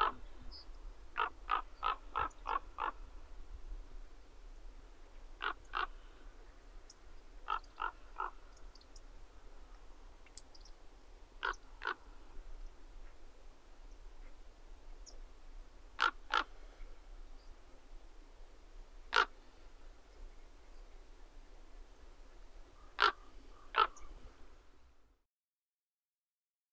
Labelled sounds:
Northern Raven (Corvus corax)